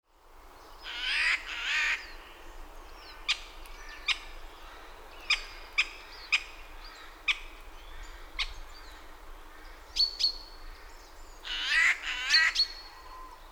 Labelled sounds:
Eurasian Jay (Garrulus glandarius)
- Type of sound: call, flight call
- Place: Gmina Wieczfnia Kościelna (near Cegielnia Lewicka), mławski, mazowieckie, Poland
- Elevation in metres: 160
- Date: 2017-03-20 09:30